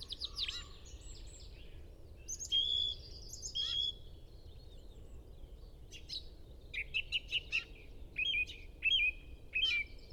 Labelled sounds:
Song Thrush (Turdus philomelos)
- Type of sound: song